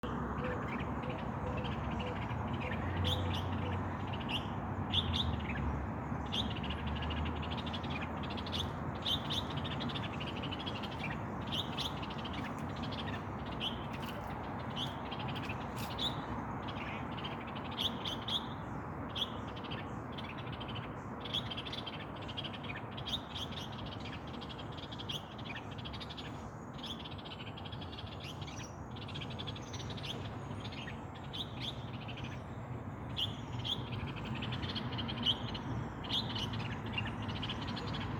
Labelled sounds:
Red-whiskered Bulbul (Pycnonotus jocosus)
- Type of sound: call
- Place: Jardín del Turia, Valencia, Comunidad Valenciana, Spain
- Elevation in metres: 10
- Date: 2023-05-12 13:30